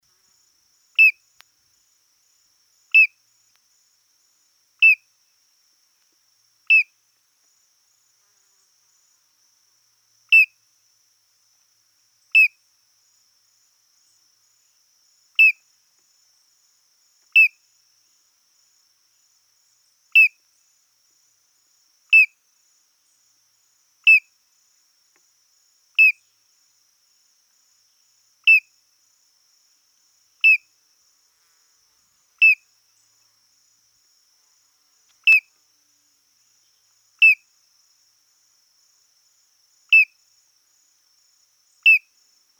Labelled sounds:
Collared Crescentchest (Melanopareia torquata)
- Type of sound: song
- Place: Mucugê, Chapada Diamantina, Bahia, Brazil
- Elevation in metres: 1000
- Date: 2002-07-19 16:34